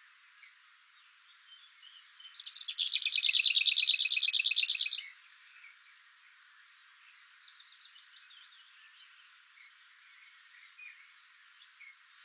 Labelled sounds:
Lesser Whitethroat (Curruca curruca)
- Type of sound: song